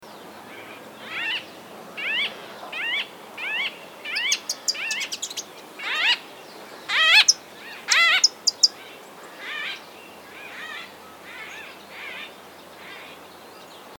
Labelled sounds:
White-fronted Bee-eater (Merops bullockoides)
- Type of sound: call
- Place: PDs Patch, W of Arusha, Arusha Region, Tanzania
- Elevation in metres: 1400
- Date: 2017-11-07 13:11